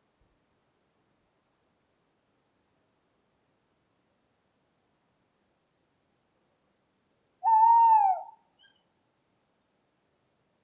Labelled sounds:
Tawny Owl (Strix aluco)